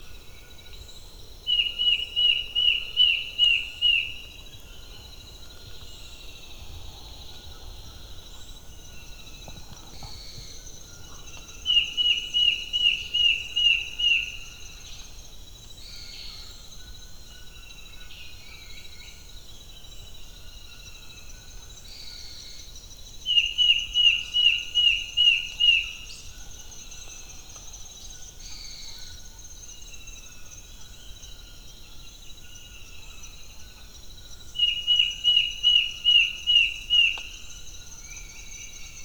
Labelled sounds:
Black-headed Antbird (Percnostola rufifrons)
- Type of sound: song
- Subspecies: rufifrons
- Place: Iracema falls, Presidente Figueiredo, Amazonas, Brazil
- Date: 2006-07-17 06:45
- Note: ID certainty 100%. (Archiv. tape 391 side A track 14 seq. A)